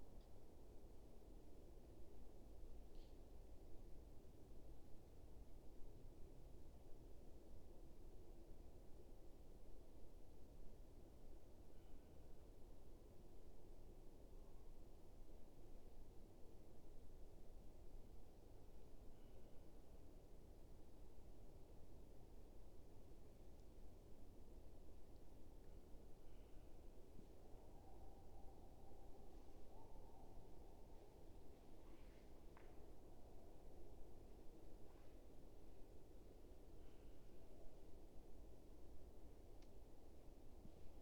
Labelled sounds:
Great Grey Owl (Strix nebulosa)
- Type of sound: song